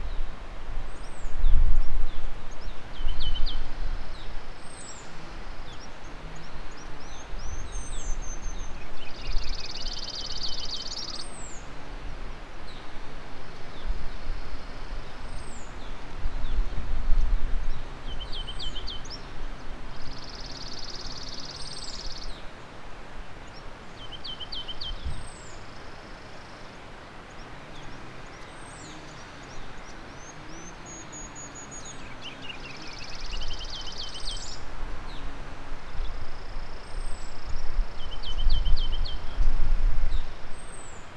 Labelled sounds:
Ruby-crowned Kinglet (Corthylio calendula)
- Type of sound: song